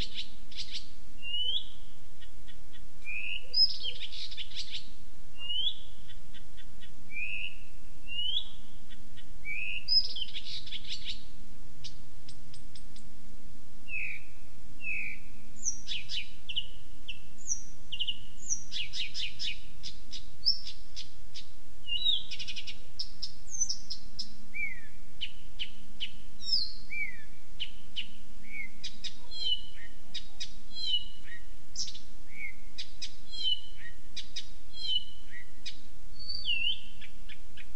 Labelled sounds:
Blyth's Reed Warbler (Acrocephalus dumetorum)
- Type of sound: song